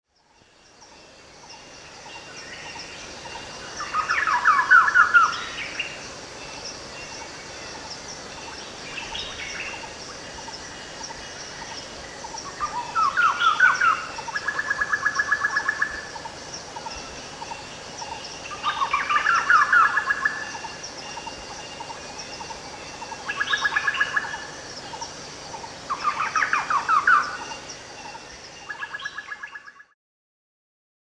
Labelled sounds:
Orange-breasted Trogon (Harpactes oreskios)
- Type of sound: song
- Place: Cat Tien National Park, Cochinchina, Vietnam
- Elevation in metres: 370